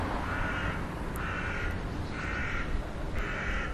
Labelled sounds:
Hooded Crow (Corvus cornix)
- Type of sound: call
- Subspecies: pallescens
- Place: Herzliya Pituach, Israel
- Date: 2011-04-13 12:00